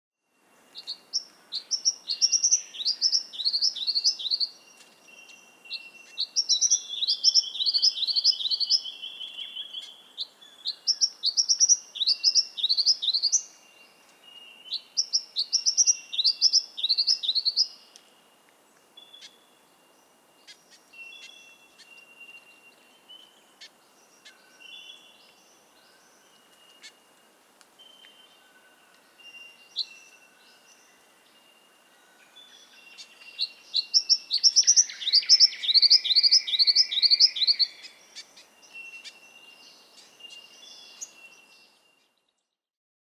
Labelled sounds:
Brown Gerygone (Gerygone mouki)
- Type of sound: call, song
- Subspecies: richmondi
- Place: Tanja, Bega Valley Shire Council, New South Wales, Australia
- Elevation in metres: 20
- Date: 2020-07-08 09:00